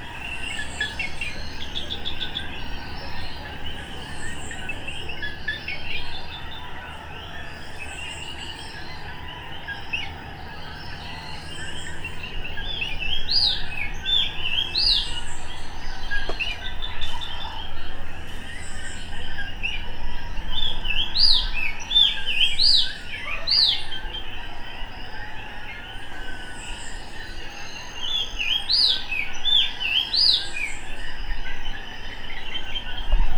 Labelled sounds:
Puerto Rican Oriole (Icterus portoricensis)
- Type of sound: song